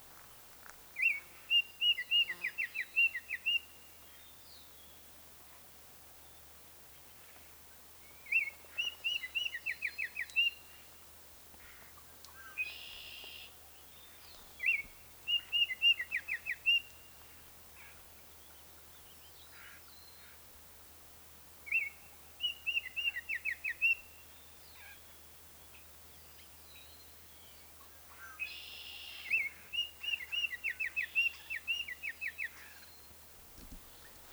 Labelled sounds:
Baltimore Oriole (Icterus galbula)
- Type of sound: song
- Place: Kawartha Lakes (near Kirkfield), Kawartha Lakes, Ontario, Canada
- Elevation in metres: 260
- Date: 2023-05-26 08:00